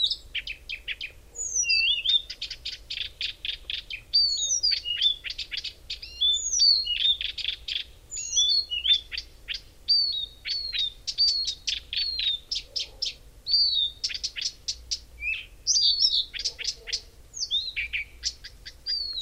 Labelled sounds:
Blyth's Reed Warbler (Acrocephalus dumetorum)